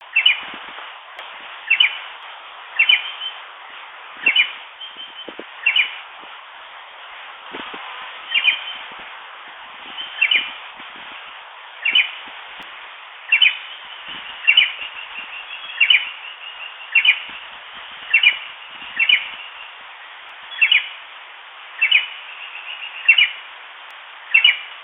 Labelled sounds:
Striated Pardalote (Pardalotus striatus)
- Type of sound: call, contact call
- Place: Livingstone National Park, Australia
- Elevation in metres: 400
- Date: 2012-07-24 13:00